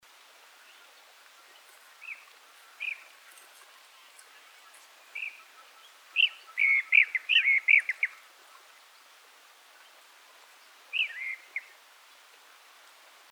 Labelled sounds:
Blue-cheeked Bee-eater (Merops persicus)
- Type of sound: flight call
- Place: Sempaya, Semuliki National Park, Bundibugyo, Western Region, Uganda
- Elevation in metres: 700
- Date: 2015-03-08 13:54
- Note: Habitat: grassland, secondary evergreen forest